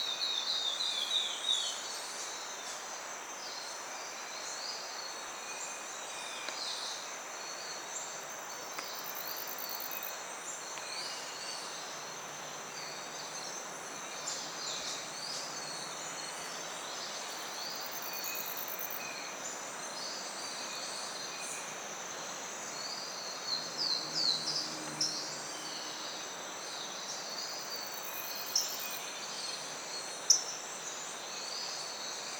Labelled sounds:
Buff-rumped Warbler (Myiothlypis fulvicauda)
- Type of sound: song